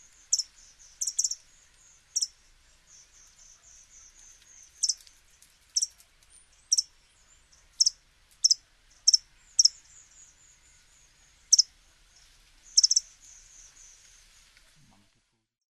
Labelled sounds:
Red Fody (Foudia madagascariensis)
- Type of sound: call